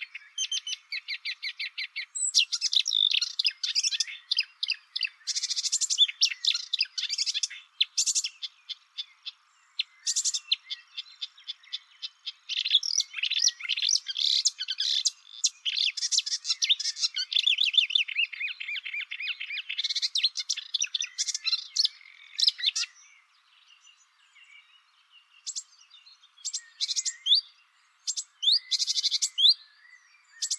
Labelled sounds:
Marsh Warbler (Acrocephalus palustris)
- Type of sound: song